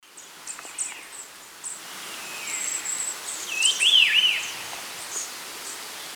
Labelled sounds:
Hodgson's Treecreeper (Certhia hodgsoni)
- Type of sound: call
- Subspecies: mandellii
- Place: Chele La, Haa, Bhutan
- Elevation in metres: 3800
- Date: 2019-11-18 07:03